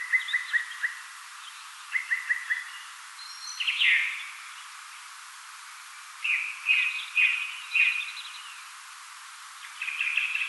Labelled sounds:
Song Thrush (Turdus philomelos)
- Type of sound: song